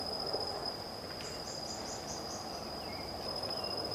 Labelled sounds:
Streaked Xenops (Xenops rutilans)
- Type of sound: song
- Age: adult
- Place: Trilha do tamanduá - Parque Estadual Altamiro de Moura Pacheco, Goianápolis - Goiás, Brazil
- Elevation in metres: 800
- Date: 2024-01-04 7:26
- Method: in the hand